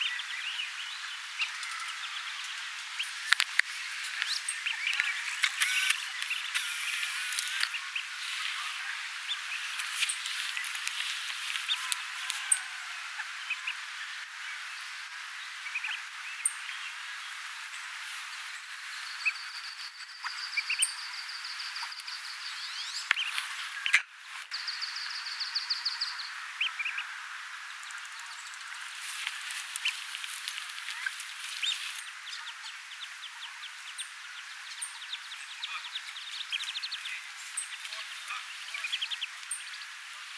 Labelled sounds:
Wood Duck (Aix sponsa)
- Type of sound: call
- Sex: female
- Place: Vancouver, Greater Vancouver, British Columbia, Canada
- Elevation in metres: 10
- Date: 2019-06-08 12:30
- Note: Soft clucking calls from adult female paddling close to edge of lagoon with a single chick